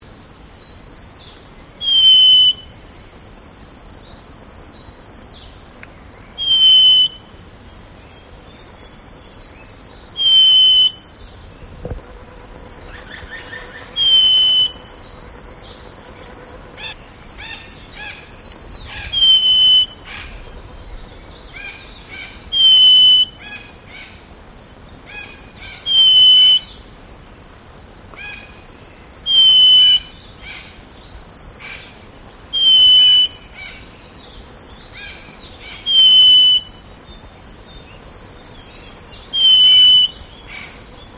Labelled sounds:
Eyebrowed Wren-Babbler (Napothera epilepidota)
- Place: Mt Merapi, Java, Indonesia
- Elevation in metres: 1350
- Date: 1995-11-14 6:55